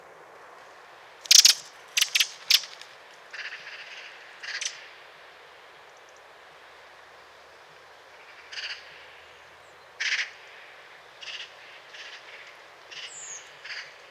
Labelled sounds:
Redwing (Turdus iliacus)
- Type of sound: alarm call
- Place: Gif-sur-Yvette, Essonne, Île-de-France, France
- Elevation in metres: 70
- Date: 2021-01-07 08:00